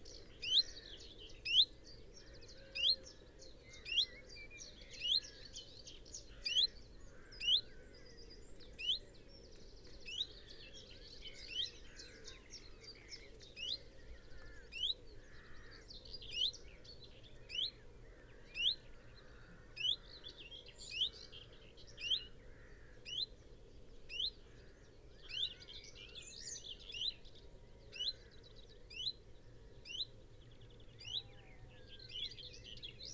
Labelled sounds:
Common Chiffchaff (Phylloscopus collybita)